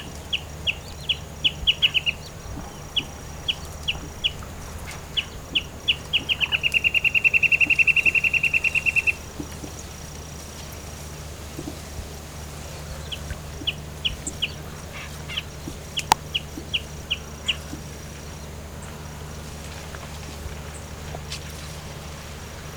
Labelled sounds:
Reed Parrotbill (Calamornis heudei)
- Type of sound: song